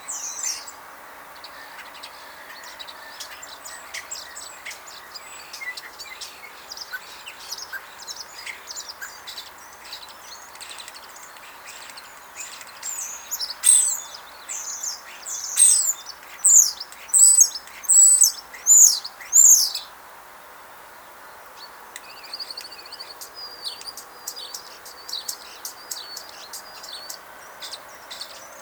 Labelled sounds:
Common Starling (Sturnus vulgaris)